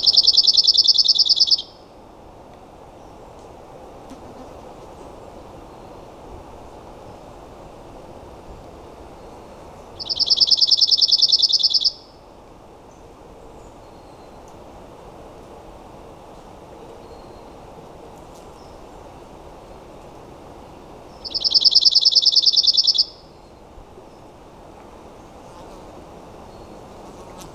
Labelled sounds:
Cirl Bunting (Emberiza cirlus)
- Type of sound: song